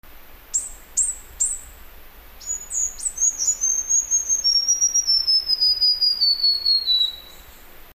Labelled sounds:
White-rimmed Warbler (Myiothlypis leucoblephara)
- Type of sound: song
- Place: Serra da Mantiqueira-São José dos Campos, Brazil
- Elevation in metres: 1500
- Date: 2010-03-29 10:30